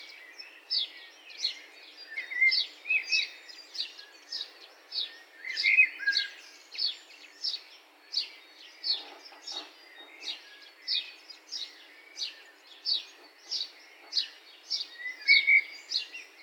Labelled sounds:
House Sparrow (Passer domesticus)